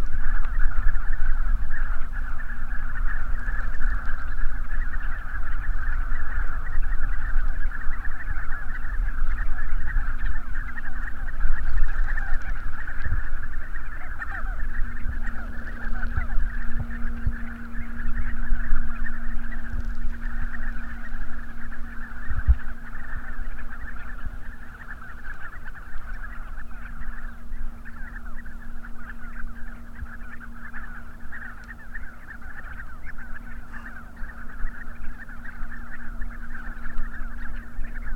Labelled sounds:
Spotted Sandgrouse (Pterocles senegallus)
- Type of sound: flight call